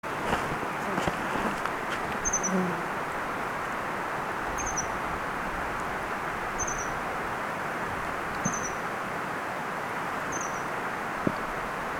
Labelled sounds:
Siberian Accentor (Prunella montanella)
- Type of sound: call
- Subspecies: badia
- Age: adult
- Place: Momskiy Natsional'nyy Ulus, Sakha Republic, Russian Federation
- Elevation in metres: 340
- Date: 2021-07-08 07:30